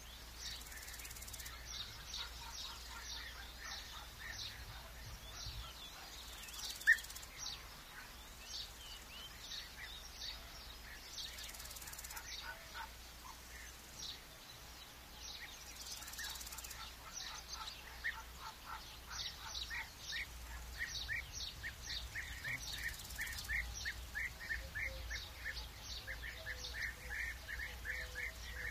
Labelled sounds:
European Bee-eater (Merops apiaster)